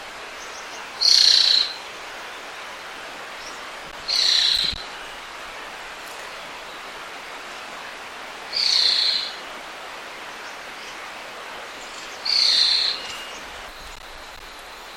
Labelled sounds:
Javan Trogon (Apalharpactes reinwardtii)
- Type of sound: song
- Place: Gunung Halimun NP, West Java, Indonesia
- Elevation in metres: 1300
- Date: 2014-09-29 09:30